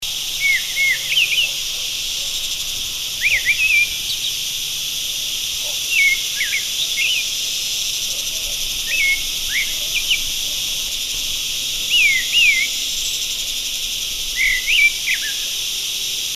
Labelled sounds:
Black-breasted Thrush (Turdus dissimilis)
- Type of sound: dawn song
- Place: First Bend in the Yangtze River, Yunnan, China
- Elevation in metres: 1830
- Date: 2012-06-14 06:00
- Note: Singing in tall trees near the river just as it was getting light. Unfortunately, lots of cicadas